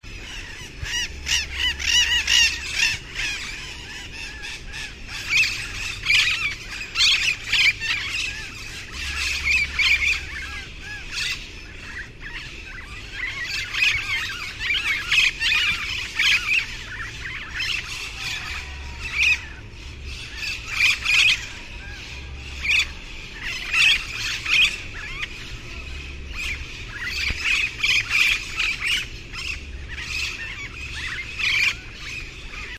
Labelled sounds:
Slender-billed Parakeet (Enicognathus leptorhynchus)
- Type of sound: call
- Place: Maullin, Chile
- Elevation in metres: 10
- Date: 2006-02-10
- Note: in a roost of more than 50 birds